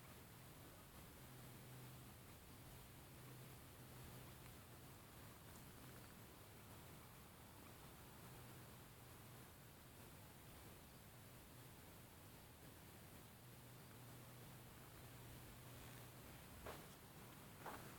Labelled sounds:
Cream-colored Courser (Cursorius cursor)
- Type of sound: alarm call